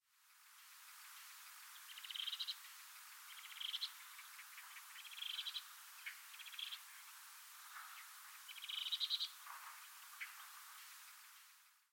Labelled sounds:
Vinous-throated Parrotbill (Sinosuthora webbiana)
- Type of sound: call
- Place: near Tang hai, Hebei, China
- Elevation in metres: 0
- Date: 2013-04-19 11:00